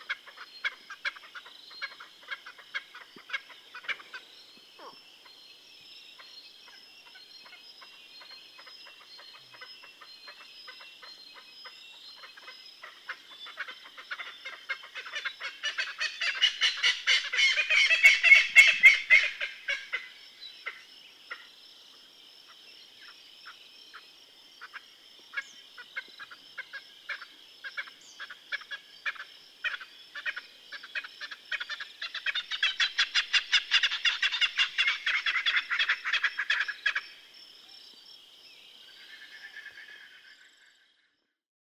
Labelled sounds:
Hildebrandt's Spurfowl (Pternistis hildebrandti)
- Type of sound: call